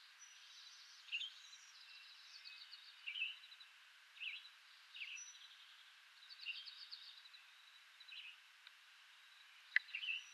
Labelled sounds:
Western Tanager (Piranga ludoviciana)